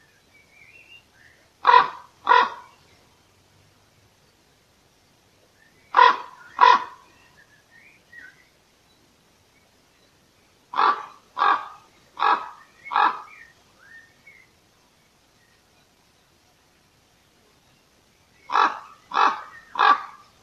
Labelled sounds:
Northern Raven (Corvus corax)
- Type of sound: call